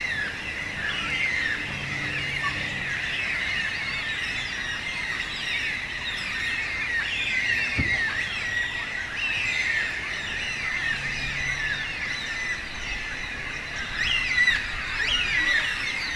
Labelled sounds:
Carnaby's Black Cockatoo (Zanda latirostris)
- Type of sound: call
- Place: Yanchep National Park, City of Wanneroo, Western Australia, Australia
- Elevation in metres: 10
- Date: 2022-04-14 09:00